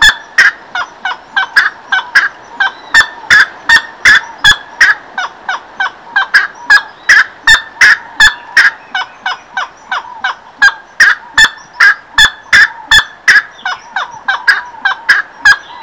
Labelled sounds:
Grey-cowled Wood Rail (Aramides cajaneus)
- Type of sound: aberrant